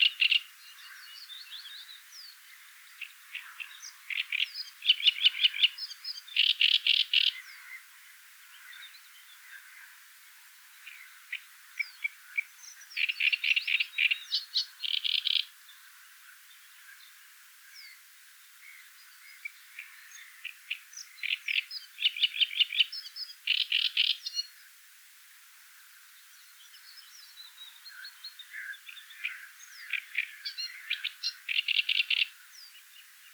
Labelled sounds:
Great Reed Warbler (Acrocephalus arundinaceus)
- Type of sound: song